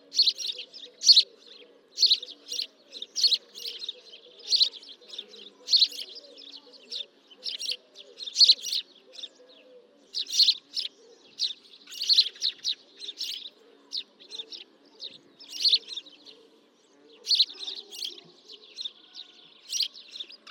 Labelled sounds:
House Sparrow (Passer domesticus)